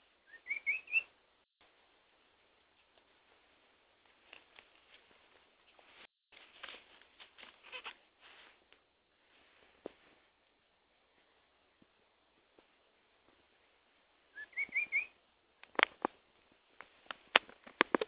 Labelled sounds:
Black-breasted Parrotbill (Paradoxornis flavirostris)
- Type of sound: song